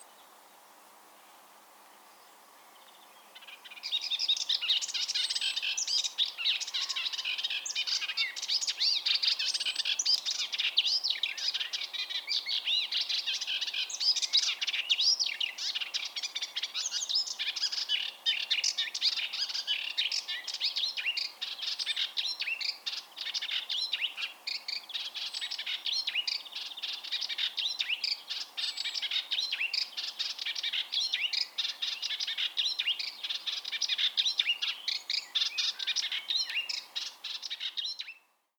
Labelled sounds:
Melodious Warbler (Hippolais polyglotta)